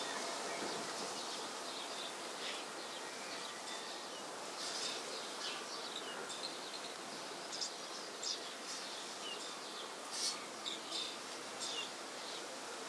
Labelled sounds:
Eurasian Bullfinch (Pyrrhula pyrrhula)
- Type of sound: call, flight call
- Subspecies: pileata
- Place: Knott End-on-Sea, Fylde, Lancashire, England, United Kingdom
- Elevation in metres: 0
- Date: 2021-05-09 10:04